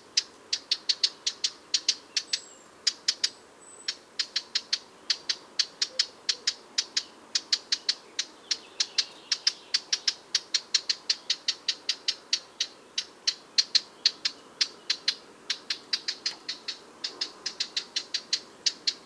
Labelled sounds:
Eurasian Blackcap (Sylvia atricapilla)
- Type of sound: alarm call